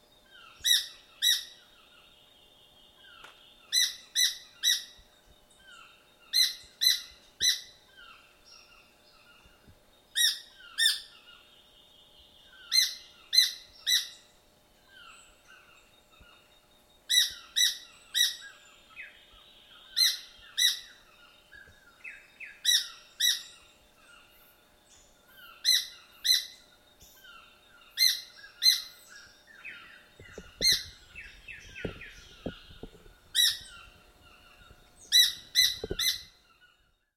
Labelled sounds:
Black-billed Treehunter (Thripadectes melanorhynchus)
- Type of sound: call